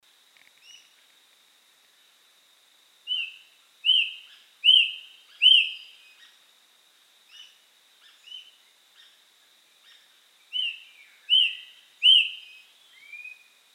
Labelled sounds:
Rusty-breasted Cuckoo (Cacomantis sepulcralis)
- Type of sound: song
- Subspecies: virescens
- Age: adult
- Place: Wolo, Kolaka Regency, South East Sulawesi, Indonesia
- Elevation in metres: 1900
- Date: 2018-09-18 08:11